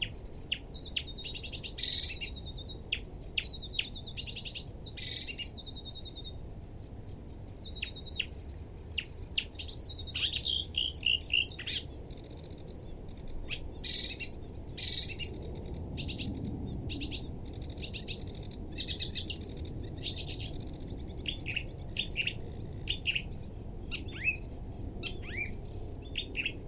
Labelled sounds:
Marsh Warbler (Acrocephalus palustris)
- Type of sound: song